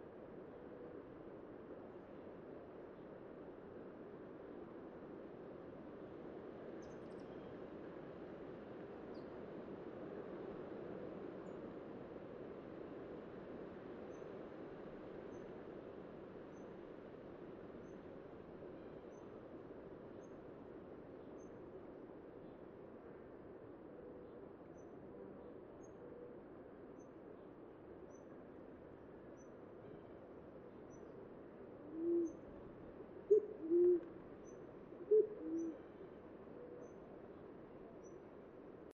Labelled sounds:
Band-tailed Pigeon (Patagioenas fasciata)